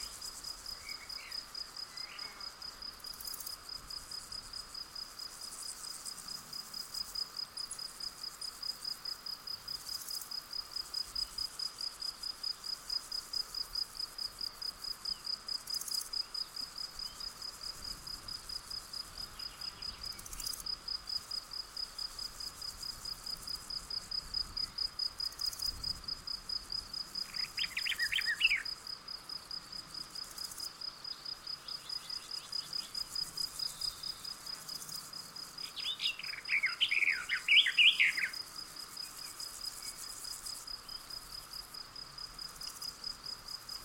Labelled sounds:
Garden Warbler (Sylvia borin)
- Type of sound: song